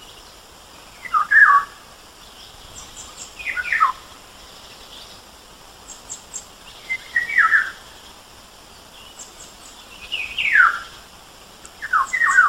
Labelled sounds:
Eurasian Golden Oriole (Oriolus oriolus)
- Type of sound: song